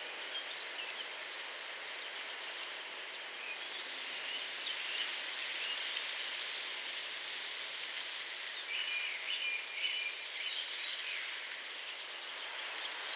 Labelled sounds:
Willow Tit (Poecile montanus)